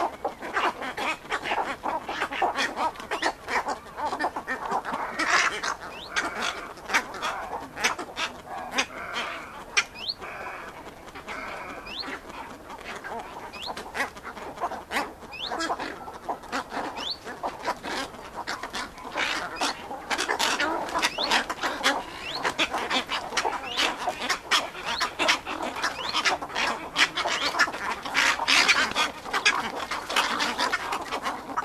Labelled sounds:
Western Cattle Egret (Bubulcus ibis)
- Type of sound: call